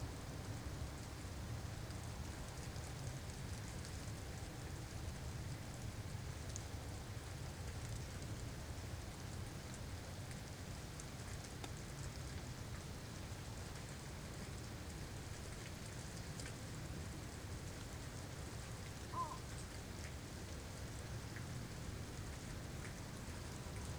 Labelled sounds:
Eurasian Bittern (Botaurus stellaris)